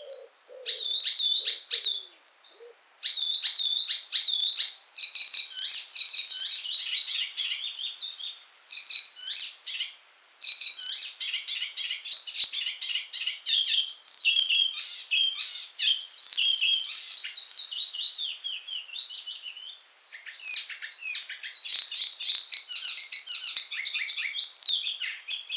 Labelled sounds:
Icterine Warbler (Hippolais icterina)